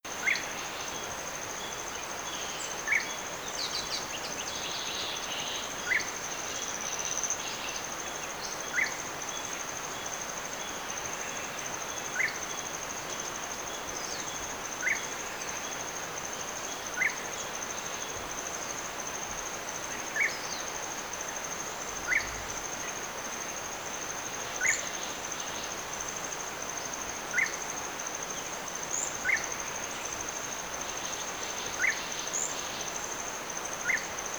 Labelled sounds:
Common Square-tailed Drongo (Dicrurus ludwigii)
- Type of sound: call
- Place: Lulalo-camp_Nyumbanitu, Tanzania
- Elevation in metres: 1440
- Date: 2003-01-02
- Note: Recording of sounds from a mixed feeding party. Listen for the notes around 1.8-2.5 Khz. See also XC325834